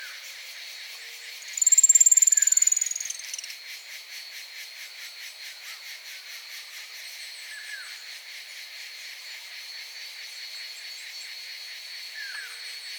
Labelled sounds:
Olivaceous Piculet (Picumnus olivaceus)
- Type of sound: song
- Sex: male
- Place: Mana Dulce, Cundinamarca, Colombia
- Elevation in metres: 380
- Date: 2020-03-05 16:30